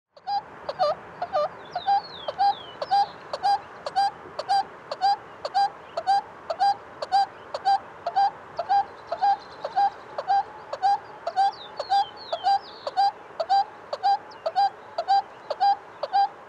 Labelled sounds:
Grey-breasted Seedsnipe (Thinocorus orbignyianus)